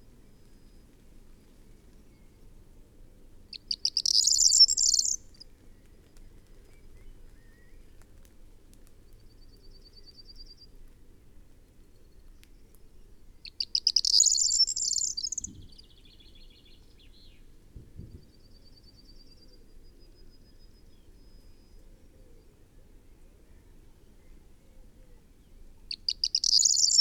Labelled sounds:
Corn Bunting (Emberiza calandra)
- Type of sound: song